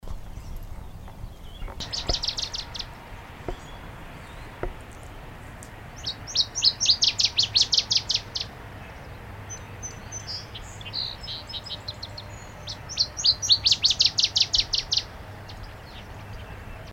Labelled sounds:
Northern Waterthrush (Parkesia noveboracensis)
- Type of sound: song
- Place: Jacobson Park, Fayette County, Kentucky, United States
- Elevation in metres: 300
- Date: 2015-05-06 09:00
- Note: Bird very active moving back and ford by the reservoir water in bushes